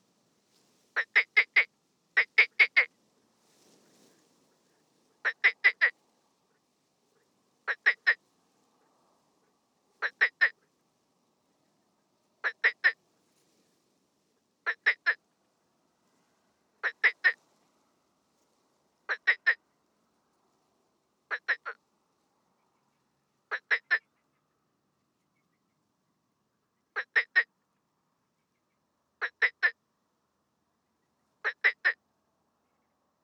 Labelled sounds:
Balkan frog (Pelophylax kurtmuelleri)
- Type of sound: advertisement call